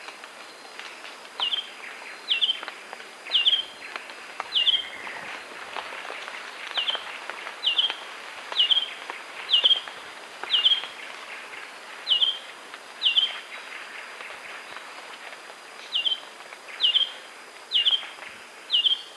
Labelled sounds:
Guianan Tyrannulet (Zimmerius acer)